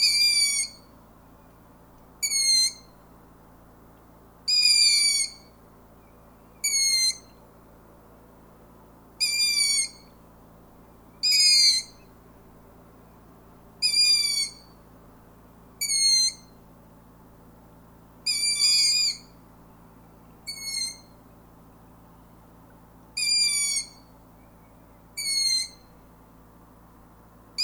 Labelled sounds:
Long-eared Owl (Asio otus)
- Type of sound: begging call